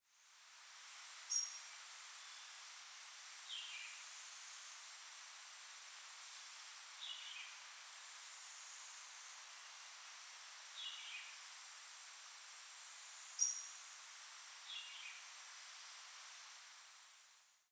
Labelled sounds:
Pale-legged Leaf Warbler (Phylloscopus tenellipes)
- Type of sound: call
- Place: Kala Pathar, Andaman and Nicobar Islands, India
- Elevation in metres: 80
- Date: 2022-12-16 06:30